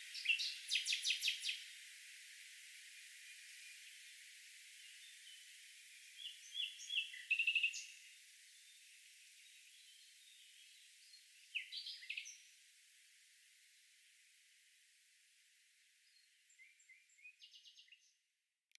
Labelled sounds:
Common Nightingale (Luscinia megarhynchos)
- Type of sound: song